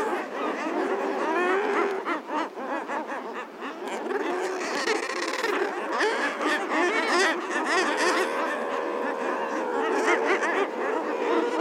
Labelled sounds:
Common Murre (Uria aalge)
- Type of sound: call